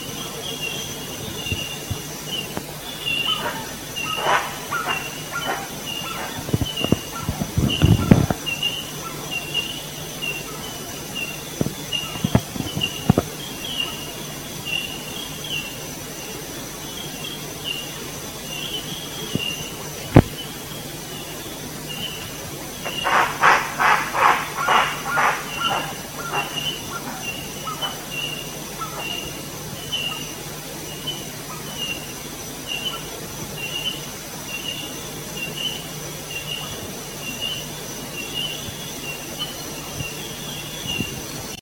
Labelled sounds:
Spix's Guan (Penelope jacquacu)
- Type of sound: song
- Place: Paucarillo, Rio Orosa, Loreto, Peru
- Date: 1996-08-14